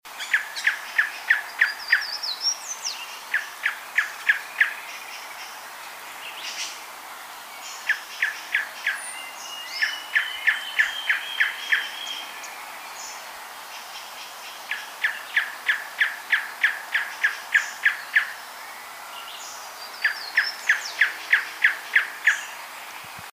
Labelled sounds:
Southern White-fringed Antwren (Formicivora grisea)
- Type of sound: chamado
- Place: Mata do Pau Ferro, Areia-PB, Paraíba, Brazil
- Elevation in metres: 630
- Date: 2014-02-15 07:45